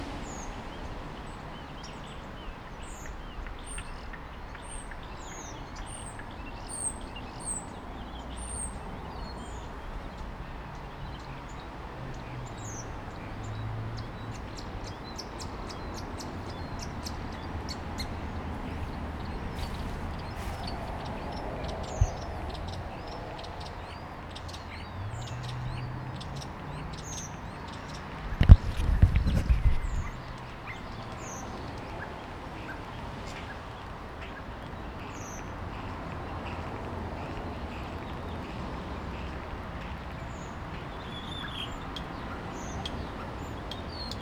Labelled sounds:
Common Starling (Sturnus vulgaris)
- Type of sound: imitation, song, mimicry/imitation
- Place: Reykjavík, Capital Region, Iceland
- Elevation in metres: 10
- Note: Big cemetery, bird imitating Turdus iliacus and Turdus merula